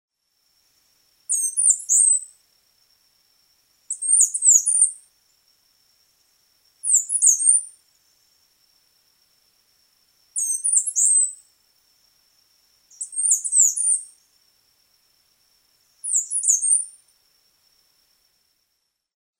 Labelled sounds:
White-browed Brushfinch (Arremon torquatus)
- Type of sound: song
- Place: Serrania de Acambuco (Finca Falcon), Tartagal, Salta, Argentina